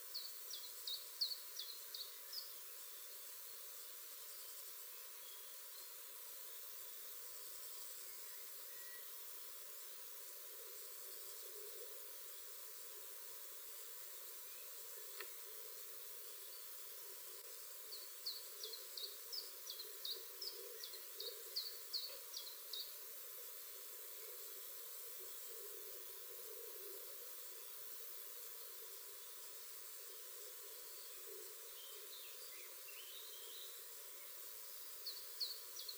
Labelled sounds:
Common Chiffchaff (Phylloscopus collybita)